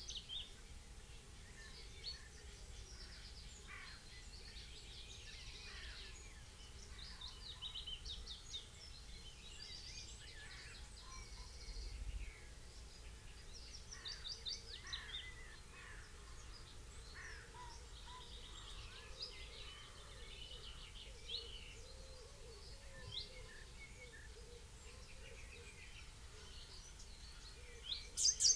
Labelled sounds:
Willow Warbler (Phylloscopus trochilus)